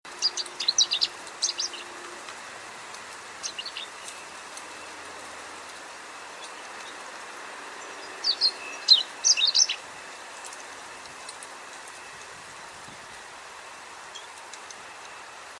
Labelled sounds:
Cetti's Warbler (Cettia cetti)
- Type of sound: song
- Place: Paul de Lagos, Lagos, Faro, Portugal
- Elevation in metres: 30
- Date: 2019-08-27 17:41